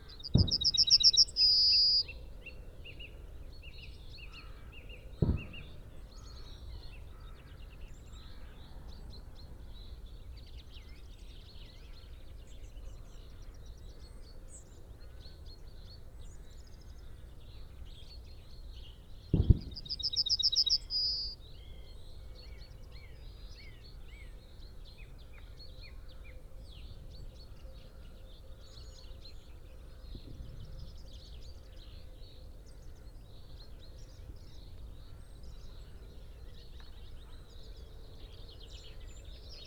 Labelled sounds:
Yellowhammer (Emberiza citrinella)
- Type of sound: song